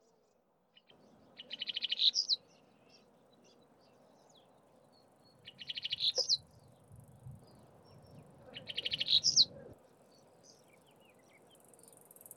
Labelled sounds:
Cinnamon-breasted Bunting (Emberiza tahapisi)
- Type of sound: song
- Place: Inxuba Yethemba Local Municipality (near Cradock), Stormberg District, Eastern Cape, South Africa
- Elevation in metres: 1100
- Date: 2021-12-09 14:00